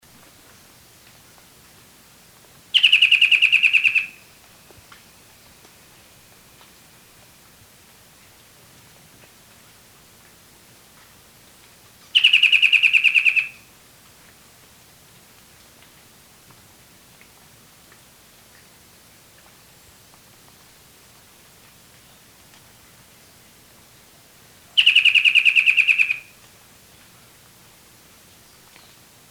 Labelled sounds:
Equatorial Antpitta (Grallaria saturata)
- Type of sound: alarm
- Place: Pichincha: Yanacocha, Volcán Pichincha, Ecuador
- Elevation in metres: 3500
- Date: 2012-01-25